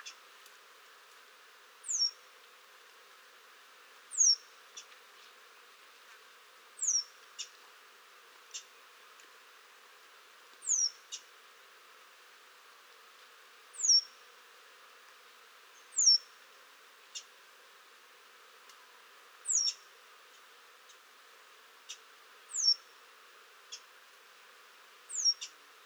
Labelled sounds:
Fan-tailed Warbler (Basileuterus lachrymosus)
- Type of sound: call